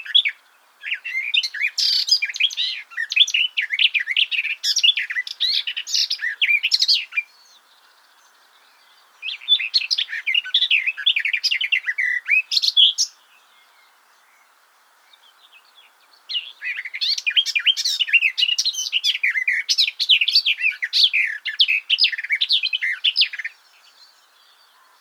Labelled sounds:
Garden Warbler (Sylvia borin)
- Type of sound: song